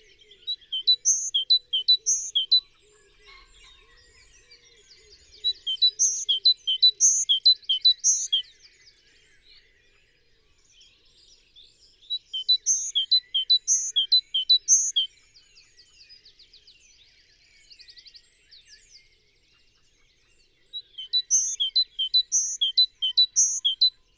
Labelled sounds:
Great Tit (Parus major)
- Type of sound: call